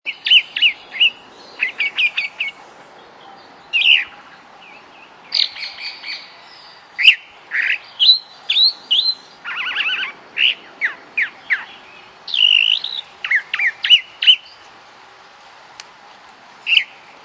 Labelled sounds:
Chalk-browed Mockingbird (Mimus saturninus)
- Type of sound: song
- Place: Frade - Angra dos Reis - RJ, Brazil
- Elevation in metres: 10
- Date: 2007-04-14 13:00